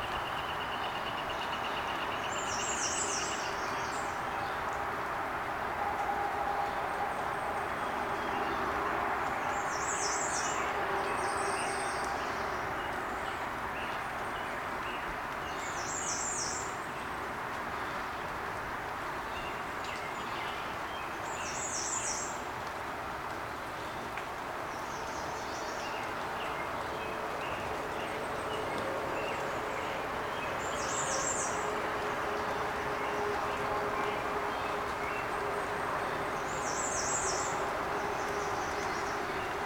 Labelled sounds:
Bay-breasted Warbler (Setophaga castanea)
- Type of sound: song